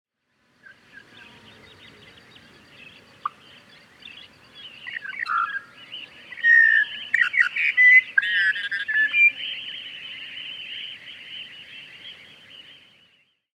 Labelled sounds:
Spiny-cheeked Honeyeater (Acanthagenys rufogularis)
- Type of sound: song
- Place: White Cliffs, Central Darling Shire Council, New South Wales, Australia
- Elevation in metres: 160
- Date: 2020-08-24 16:30